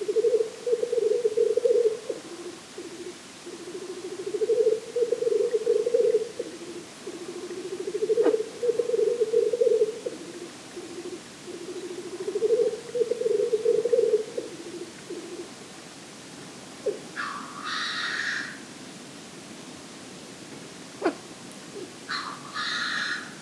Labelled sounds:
Black Grouse (Lyrurus tetrix)
- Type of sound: song